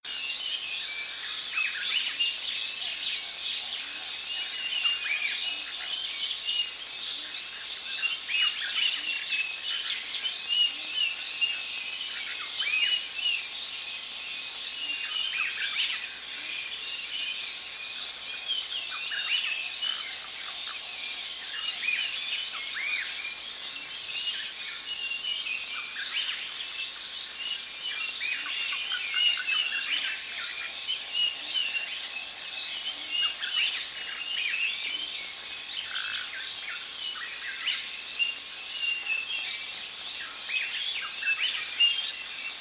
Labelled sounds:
White-tailed Crested Flycatcher (Elminia albonotata)
- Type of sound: call
- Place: Chervemba-area_unspecified_meters, Ndundulu Forest, Udzungwa Mts, Tanzania
- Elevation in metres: 2130
- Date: 1991-12-05 06:02
- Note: Listen for the short calls which comes in bursts of typically 3 or 4 at around 5-6K